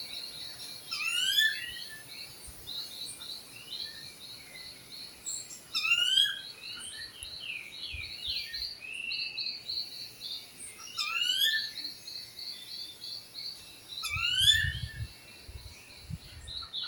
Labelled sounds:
Clay-colored Thrush (Turdus grayi)
- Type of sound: call
- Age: adult
- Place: El Valle de Antón, Coclé Province, Panama
- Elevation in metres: 600
- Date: 2022-04-15 15:50